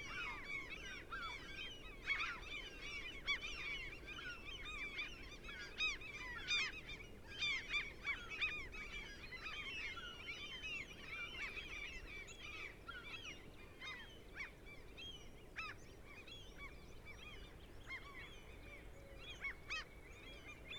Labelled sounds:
Common Gull (Larus canus)
- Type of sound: flight call